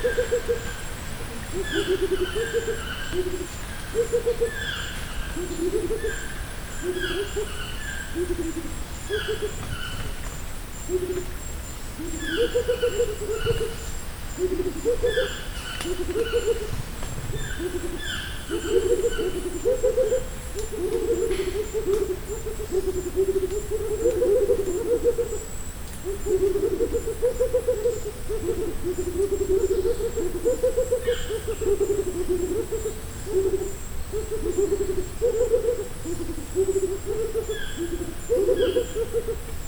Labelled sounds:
Rufous Motmot (Baryphthengus martii)
- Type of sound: song